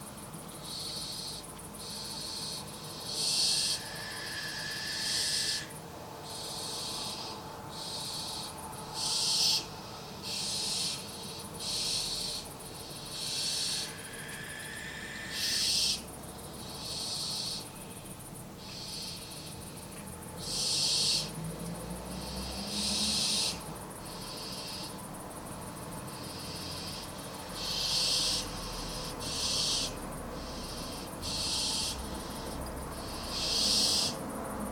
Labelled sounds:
Western Barn Owl (Tyto alba)
- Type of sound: begging call, flight call, song
- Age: adult, juvenile
- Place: Coudray, Mayenne, Pays de la Loire, France
- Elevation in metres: 70
- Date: 2021-06-24 00:00